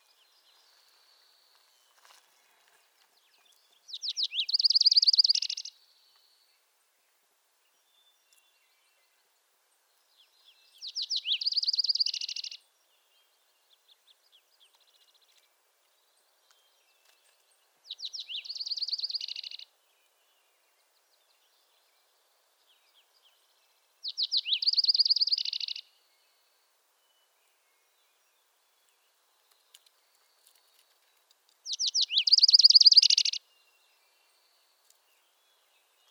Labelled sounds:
Yellow-eyed Junco (Junco phaeonotus)
- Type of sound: song